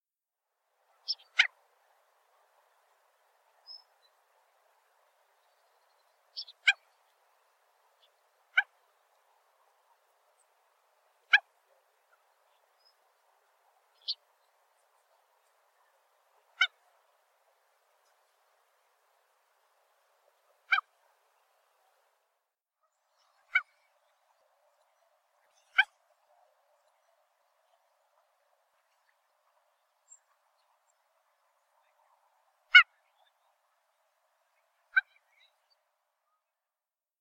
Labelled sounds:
Mandarin Duck (Aix galericulata)
- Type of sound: call
- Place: Baldeneysee, Essen-Fischlaken, Nordrhein-Westfalen, Germany
- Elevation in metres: 70
- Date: 2014-11-23 15:12